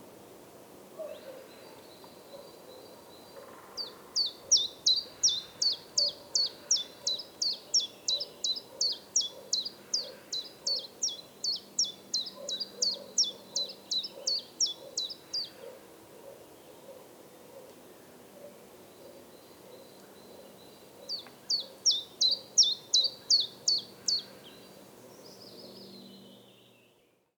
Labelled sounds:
Common Chiffchaff (Phylloscopus collybita)
- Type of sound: song